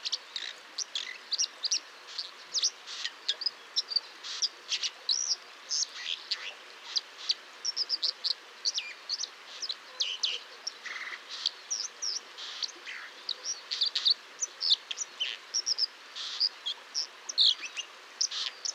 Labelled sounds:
White-throated Dipper (Cinclus cinclus)
- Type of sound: song